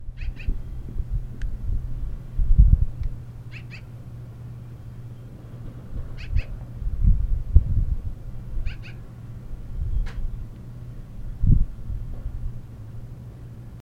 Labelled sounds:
Black-billed Magpie (Pica hudsonia)
- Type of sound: call
- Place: Kevin Rim, Toole County, Montana, United States
- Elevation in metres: 1200
- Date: 2015-03-30 10:32